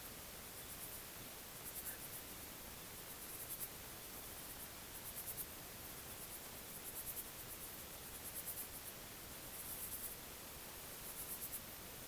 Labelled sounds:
Black-crowned Night Heron (Nycticorax nycticorax)
- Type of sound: nocturnal flight call
- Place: EIN Alta Garrotxa - Collada Fonda, Spain
- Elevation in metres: 1300
- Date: 2020-08-18 22:30